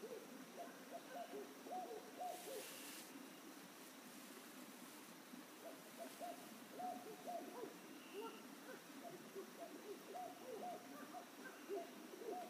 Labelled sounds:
Fulvous Owl (Strix fulvescens)